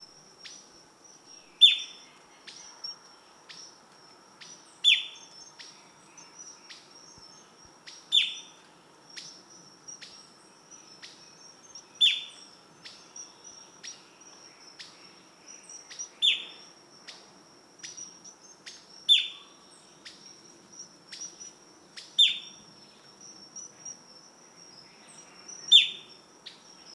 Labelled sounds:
Rufous-capped Antthrush (Formicarius colma)
- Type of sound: call
- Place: Joinville, Santa Catarina, Brazil
- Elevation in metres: 20
- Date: 2017-11-21 15:08